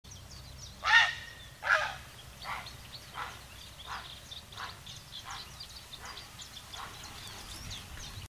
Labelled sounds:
Grey Heron (Ardea cinerea)
- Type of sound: flight call
- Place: brazo del este, sevilla, andalucía, Spain
- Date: 2016-01-22